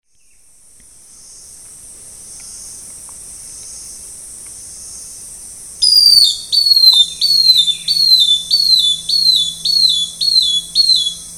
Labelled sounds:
Long-tailed Broadbill (Psarisomus dalhousiae)
- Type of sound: song
- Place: Doi Suthep National Park, Thailand
- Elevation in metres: 1500
- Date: 2014-04-25 15:22